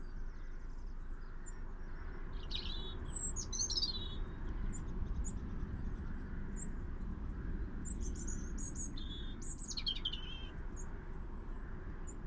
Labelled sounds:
European Robin (Erithacus rubecula)
- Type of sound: song
- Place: Ballymoney, Wexford, County Wexford, Ireland
- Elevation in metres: 40
- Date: 2022-11-29 08:30